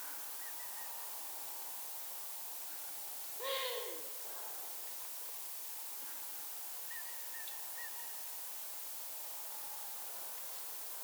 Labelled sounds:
Long-eared Owl (Asio otus)
- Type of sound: song